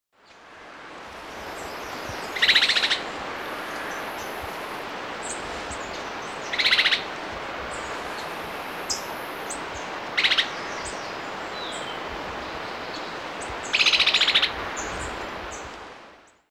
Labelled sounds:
Western Fire-eye (Pyriglena maura)
- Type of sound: call
- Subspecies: castanoptera
- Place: Napo: lower Cordillera de los Huacamayos, Ecuador
- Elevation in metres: 1350
- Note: Moore et al. 2013: Bird Sounds of Ecuador DVD At antswarm